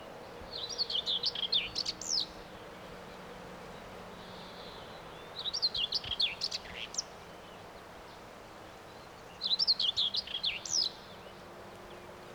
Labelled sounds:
Common Whitethroat (Curruca communis)
- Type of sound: song
- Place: Gedser, Gedser bird observatory and ringing station (GFU), Denmark
- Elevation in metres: 4
- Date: 2010-06-03 10:24